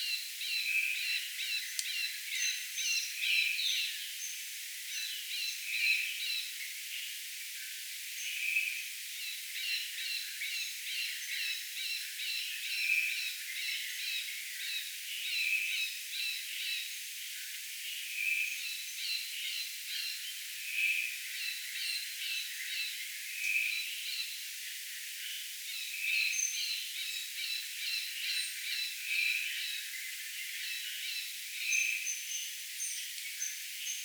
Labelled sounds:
Dark Batis (Batis crypta)
- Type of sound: song
- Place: Suni camp, Chita Forest, southern Udzungwa Scarp, Tanzania
- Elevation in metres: 1502
- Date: 2019-07-14 18:09